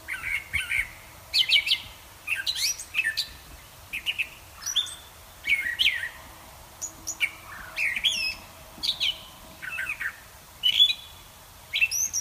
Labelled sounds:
Brown Thrasher (Toxostoma rufum)
- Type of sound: song